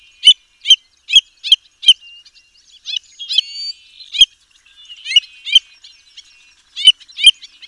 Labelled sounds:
American Avocet (Recurvirostra americana)
- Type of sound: alarm call
- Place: Nabor Carillo, Estado de México, Mexico
- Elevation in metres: 2200
- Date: 2018-06-20 07:00